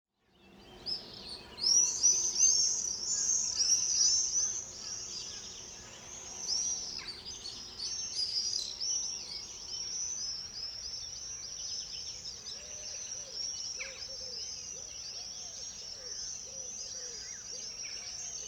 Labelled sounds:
Common Swift (Apus apus)
- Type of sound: flight call
- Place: Cordes-sur-Ciel, Tarn, Occitanie, France
- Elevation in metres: 280
- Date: 2022-07-10 06:30
- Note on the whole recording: High-pass filtered. ls-5 + stereo clippy em272